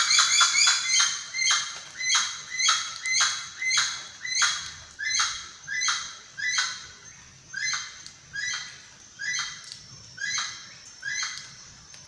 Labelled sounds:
Grey-headed Chachalaca (Ortalis cinereiceps)
- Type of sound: song